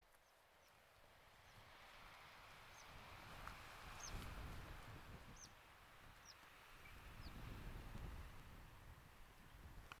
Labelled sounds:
Citrine Wagtail (Motacilla citreola)
- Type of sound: flight call
- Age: juvenile
- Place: Village (near Norwick), Shetland Islands, Scotland, United Kingdom
- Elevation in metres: 20
- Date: 2021-09-30 10:21
- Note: 1w bird